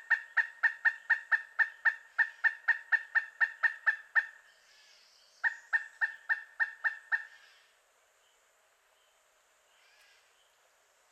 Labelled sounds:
Pileated Woodpecker (Dryocopus pileatus)
- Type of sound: call